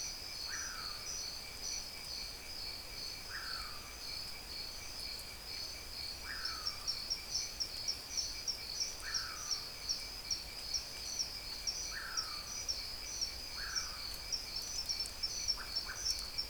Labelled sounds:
Ocellated Poorwill (Nyctiphrynus ocellatus)
- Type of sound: song